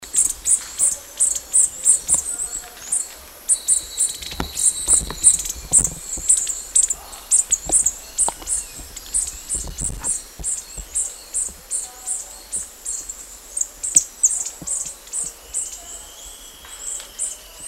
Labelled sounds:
Spectacled Tetraka (Xanthomixis zosterops)
- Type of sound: call
- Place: Mantadia National Park, Moramanga, Toamasina, Madagascar
- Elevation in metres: 950
- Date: 2013-12-17 10:30